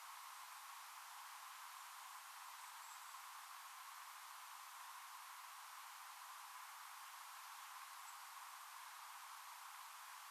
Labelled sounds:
Eurasian Blue Tit (Cyanistes caeruleus)
- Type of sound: alarm